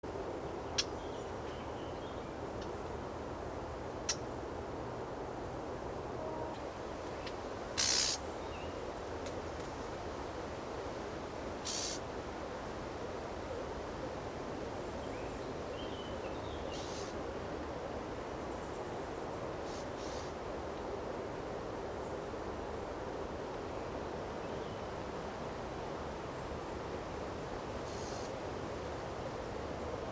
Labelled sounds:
Blyth's Reed Warbler (Acrocephalus dumetorum)
- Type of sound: alarm call
- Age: adult
- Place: Cheboksary, Gorod Cheboksary, Chuvashia Republic, Russian Federation
- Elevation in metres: 200
- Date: 2023-06-29 09:30